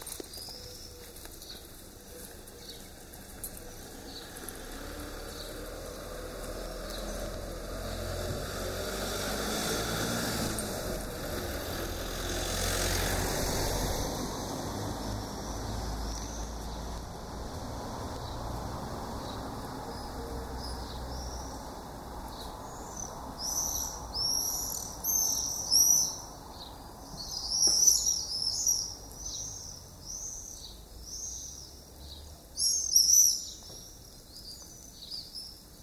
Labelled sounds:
Common Swift (Apus apus)
- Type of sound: flight call